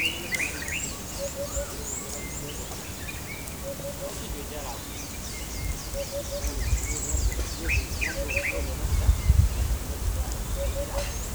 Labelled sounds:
African Hoopoe (Upupa africana)
- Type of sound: call
- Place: Lusaka, Lusaka, Lusaka Province, Zambia
- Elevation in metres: 1300
- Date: 2019-08-27 08:41
- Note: In mixed agriculture and woodland habitat